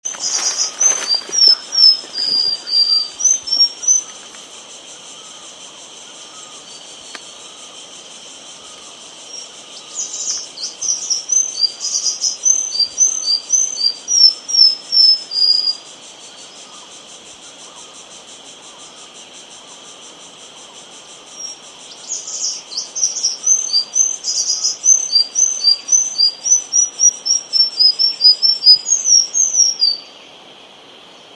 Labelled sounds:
White-gorgeted Flycatcher (Anthipes monileger)
- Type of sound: song
- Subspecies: monileger
- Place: Below Bompu Camp Eagles Nest at 1200 m, India
- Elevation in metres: 2200
- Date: 2013-04-05 06:00